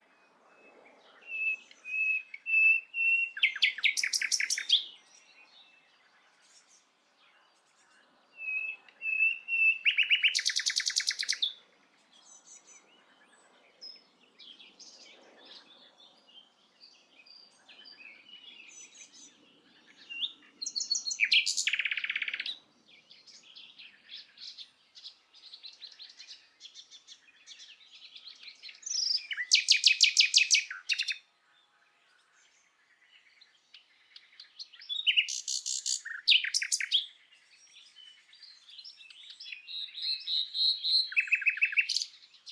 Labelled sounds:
Common Nightingale (Luscinia megarhynchos)
- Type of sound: song
- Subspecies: megarhynchos
- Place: Dielsdorfer Ried, Dielsdorf ZH, Switzerland
- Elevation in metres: 409
- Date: 2010-06-06 07:30